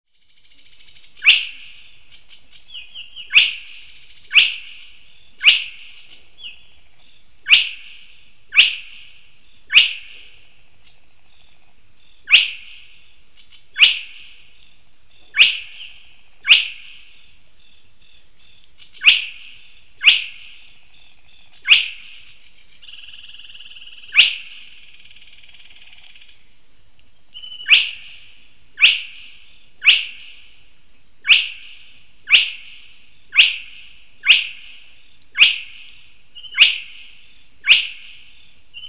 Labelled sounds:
Spotted Crake (Porzana porzana)
- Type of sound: song
- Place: Engures ezers, Latvia
- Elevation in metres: 0
- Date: 2015-06-22 00:50
- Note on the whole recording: Last part of a 95 minutes nightly singing session.. On average 1 call per second. Not filtered. XC393325 is the first minute of the session. Recorded from webcam Bittern (Lielais dumpis), Lake Engure, Latvia